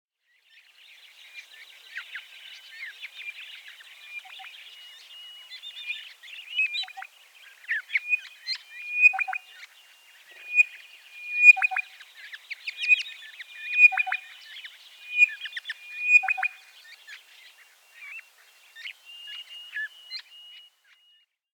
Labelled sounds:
Crested Bellbird (Oreoica gutturalis)
- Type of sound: song
- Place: Paroo Darling National Park, New South Wales, Australia
- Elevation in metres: 120
- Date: 2020-08-27 07:00